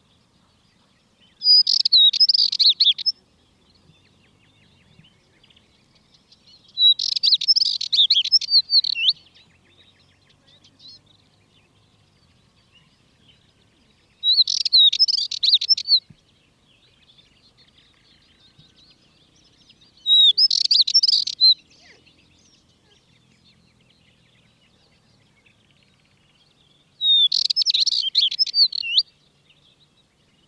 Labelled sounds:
Spectacled Warbler (Curruca conspicillata)
- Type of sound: song